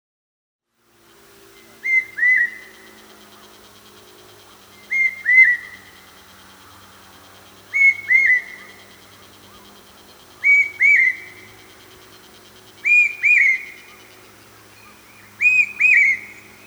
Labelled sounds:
Large Hawk-Cuckoo (Hierococcyx sparverioides)
- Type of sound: song
- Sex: male
- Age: adult
- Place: above Wangdinong camp near Zhemgang, Trongsa, Bhutan
- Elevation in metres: 1400
- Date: 1994-05-06 15:15